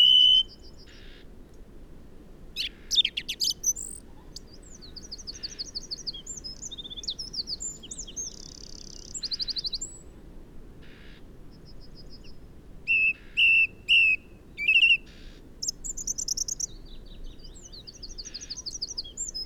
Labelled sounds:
Song Thrush (Turdus philomelos)
- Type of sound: song